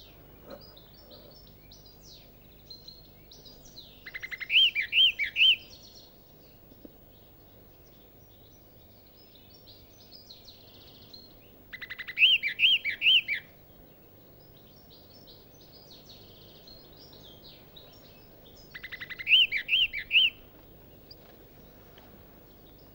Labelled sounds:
Western Orphean Warbler (Curruca hortensis)
- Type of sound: song